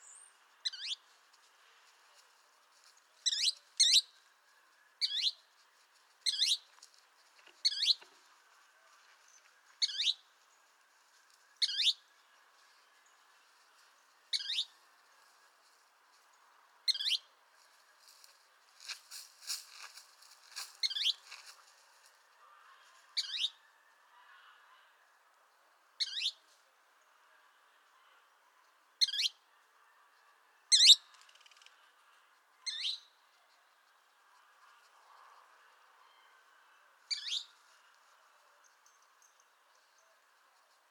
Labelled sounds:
Thick-billed Kingbird (Tyrannus crassirostris)
- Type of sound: call
- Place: Oaxaca, San Augustin Etla, terreno de Golf, Mexico
- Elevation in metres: 1700
- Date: 2022-01-22 07:30